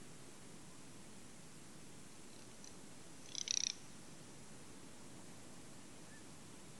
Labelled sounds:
Garganey (Spatula querquedula)
- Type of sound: nocturnal flight call
- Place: Tacumshin Lake (East End), County Wexford, Ireland
- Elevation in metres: 0
- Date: 2022-04-26 02:00